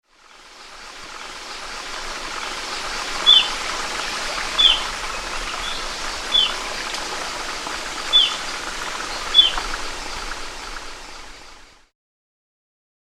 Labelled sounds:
Bianchi's Warbler (Phylloscopus valentini)
- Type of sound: call
- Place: Sapa, Vietnam
- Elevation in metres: 1600